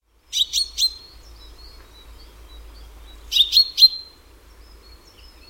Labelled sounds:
Common Chaffinch (Fringilla coelebs)
- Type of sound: alarm call
- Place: Vuontee, Laukaa, Central Finland, Finland
- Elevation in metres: 90
- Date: 2011-03-31 07:00